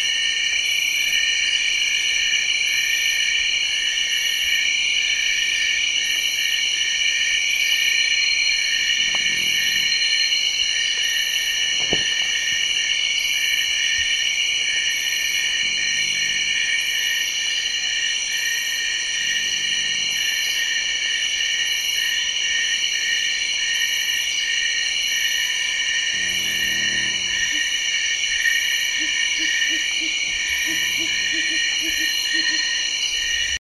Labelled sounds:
Vermiculated Fishing Owl (Scotopelia bouvieri)
- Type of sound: song